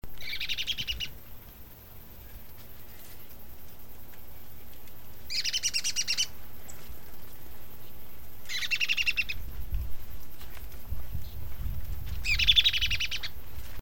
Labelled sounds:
Whitehead (Mohoua albicilla)
- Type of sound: call
- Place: Tiritiri Matangi Island, New Zealand
- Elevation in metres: 40
- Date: 2018-01-19 13:00